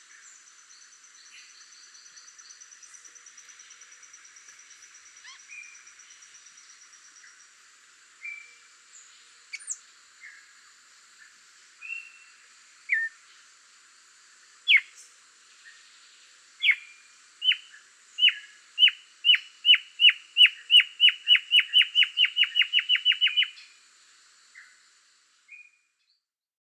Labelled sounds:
Black-striped Sparrow (Arremonops conirostris)
- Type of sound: song